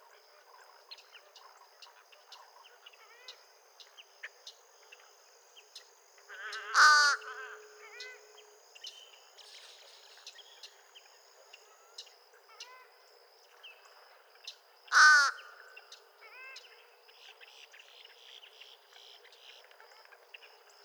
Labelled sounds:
Fish Crow (Corvus ossifragus)
- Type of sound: call